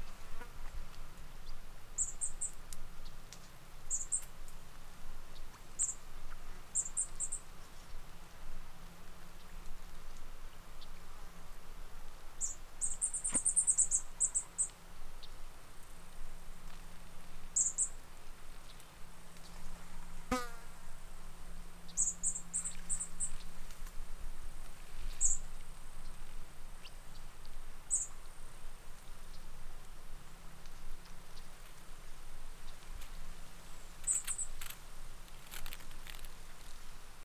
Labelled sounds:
Chestnut-backed Chickadee (Poecile rufescens)
- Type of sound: call